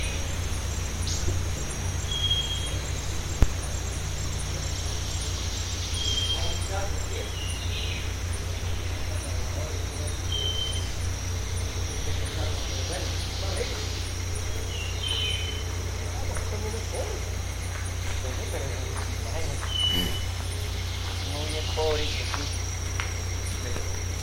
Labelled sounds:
Southern Nightingale-Wren (Microcerculus marginatus)
- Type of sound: song
- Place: Guaduas, Cundinamarca, Colombia
- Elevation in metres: 1300
- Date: 2017-02-12 18:00